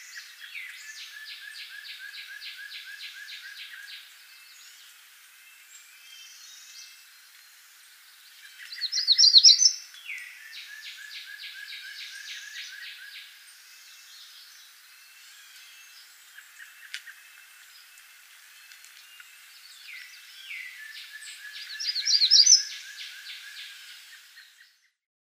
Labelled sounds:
Magnolia Warbler (Setophaga magnolia)
- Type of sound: song